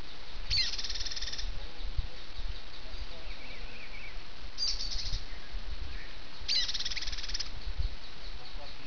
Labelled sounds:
Ochre-rumped Antbird (Drymophila ochropyga)
- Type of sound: song
- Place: Rio Bonito de Baixo - Nova Friburgo - RJ, Brazil
- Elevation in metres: 850
- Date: 2014-08-24